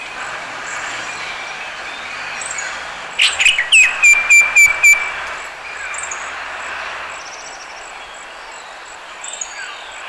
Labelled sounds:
White-bellied Drongo (Dicrurus caerulescens)
- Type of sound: song
- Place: Kudawa town, Ratnapura, Sabaragamuwa Province, Sri Lanka
- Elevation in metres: 300
- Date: 2007-03-09 06:30
- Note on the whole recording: One in big tree opposite Blue Magpie Lodge